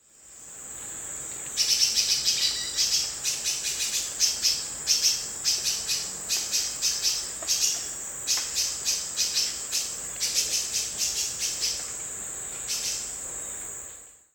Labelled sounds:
Little Spiderhunter (Arachnothera longirostra)
- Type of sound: call
- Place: Lower Kinabatangan River, Sabah, Borneo, Malaysia
- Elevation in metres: 10
- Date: 2012-11-14 08:30